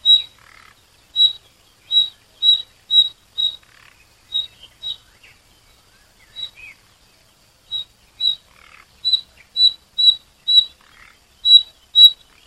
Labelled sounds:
Common Nightingale (Luscinia megarhynchos)
- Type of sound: call